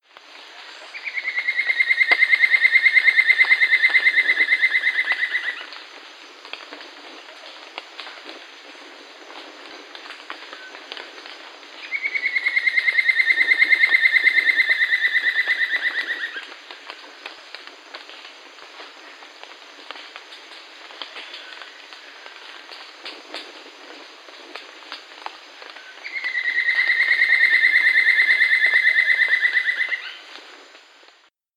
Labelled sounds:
Black-banded Woodcreeper (Dendrocolaptes picumnus)
- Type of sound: song
- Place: BDFFP, Amazonas state, Brazil
- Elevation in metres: 110